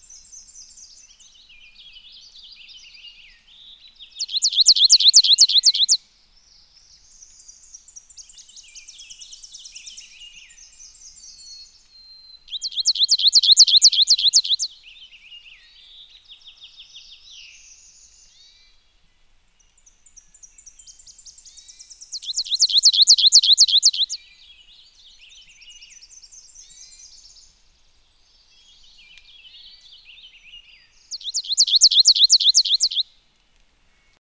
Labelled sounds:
American Goldfinch (Spinus tristis)
- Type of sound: song